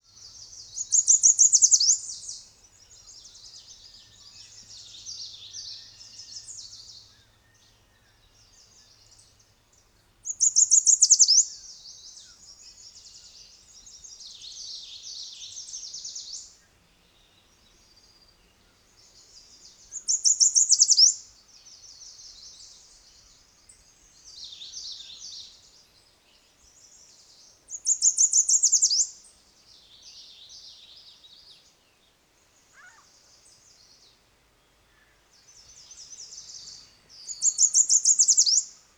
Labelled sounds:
American Yellow Warbler (Setophaga aestiva)
- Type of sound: song, subsong
- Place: Tommy Thompson Park Floating Bridge (near Toronto), Toronto Division, Ontario, Canada
- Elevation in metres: 80
- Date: 2018-06-02 07:00
- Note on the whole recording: Neumann KMR82i. In wooded area near water